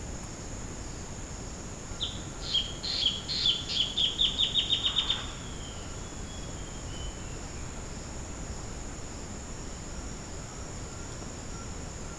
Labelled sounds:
Striated Antbird (Drymophila devillei)
- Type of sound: song